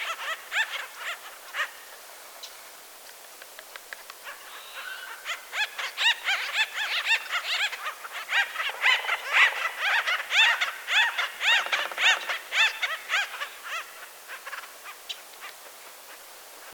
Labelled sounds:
Acorn Woodpecker (Melanerpes formicivorus)
- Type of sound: call